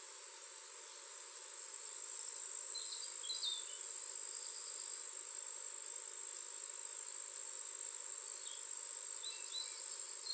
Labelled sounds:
European Robin (Erithacus rubecula)
- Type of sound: song